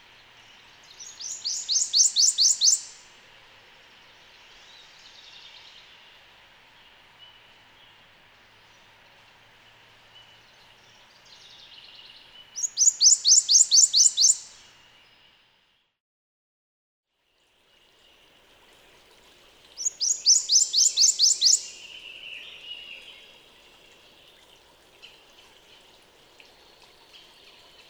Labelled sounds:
Prothonotary Warbler (Protonotaria citrea)